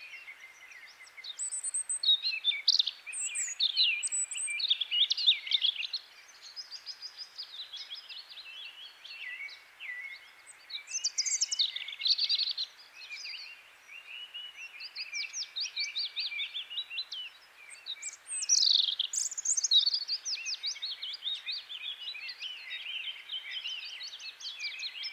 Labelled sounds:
European Robin (Erithacus rubecula)
- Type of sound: song